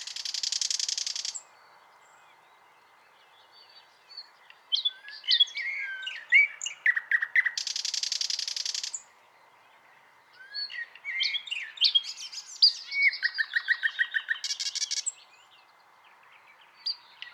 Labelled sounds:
Thrush Nightingale (Luscinia luscinia)